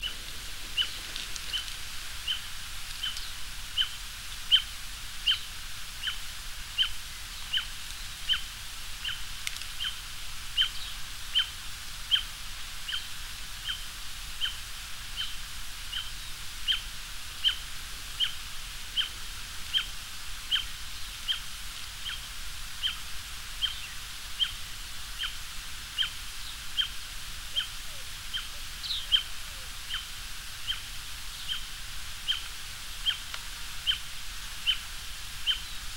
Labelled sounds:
Brasilia Tapaculo (Scytalopus novacapitalis)
- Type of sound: song
- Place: Serra da Canastra, Minas Gerais, Brazil
- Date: 2004-08-03 08:00
- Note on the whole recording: ID certainty 80%. (Archiv. tape 329 side B track 36 seq. A)